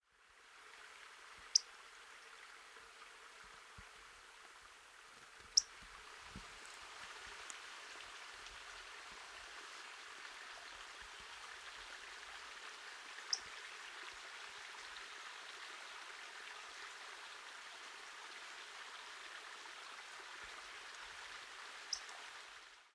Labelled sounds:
Grey-flanked Cinclodes (Cinclodes oustaleti)
- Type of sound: flight call
- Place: Tranque Quebrada Seca, Los Andes, Región de Valparaíso, Chile
- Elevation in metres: 2100
- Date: 2017-07-01 06:30